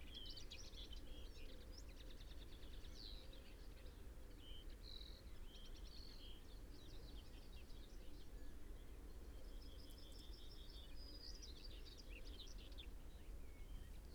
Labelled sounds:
Common Whitethroat (Curruca communis)
- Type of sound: song